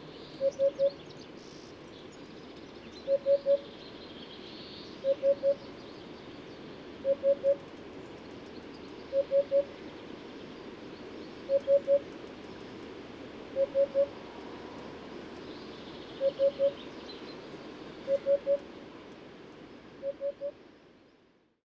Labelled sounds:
Eurasian Hoopoe (Upupa epops)
- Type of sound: song